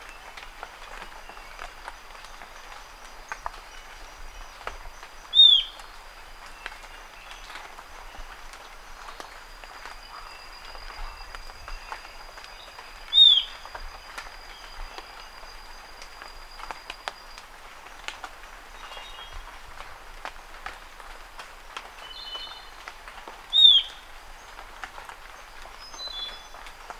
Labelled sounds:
Ochre-breasted Antpitta (Grallaricula flavirostris)
- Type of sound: song